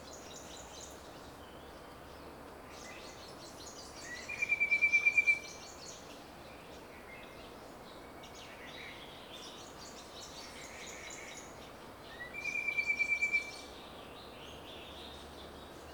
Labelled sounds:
Rufous-capped Babbler (Cyanoderma ruficeps)